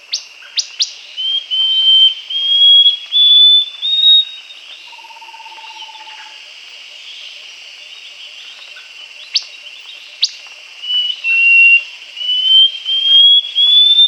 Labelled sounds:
Scaly-crowned Babbler (Malacopteron cinereum)
- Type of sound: call